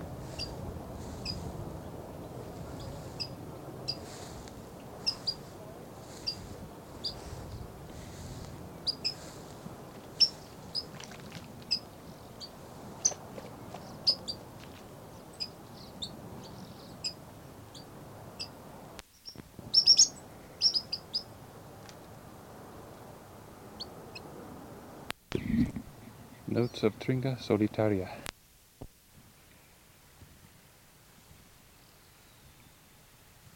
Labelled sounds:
Solitary Sandpiper (Tringa solitaria)
- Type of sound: call